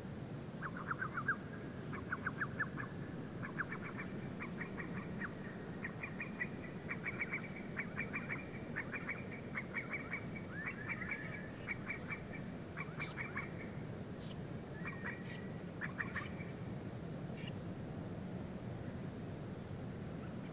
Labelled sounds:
Redwing (Turdus iliacus)
- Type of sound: nocturnal flight call